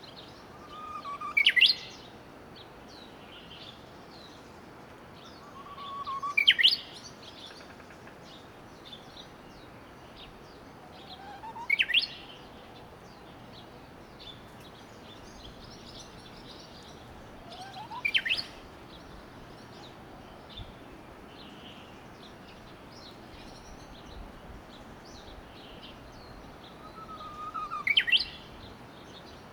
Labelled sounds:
Manchurian Bush Warbler (Horornis canturians)
- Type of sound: song